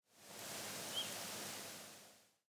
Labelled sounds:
Little Ringed Plover (Charadrius dubius)
- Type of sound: nocturnal flight call
- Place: Cordes-sur-Ciel, Tarn, Occitanie, France
- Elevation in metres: 280
- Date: 2022-07-31 04:45
- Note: High-pass filtered. hd-p2 + 30cm parabola + clippy em272